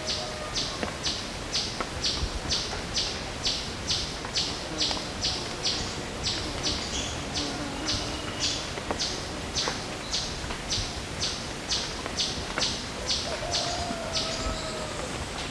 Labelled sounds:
Sparkling Violetear (Colibri coruscans)
- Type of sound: song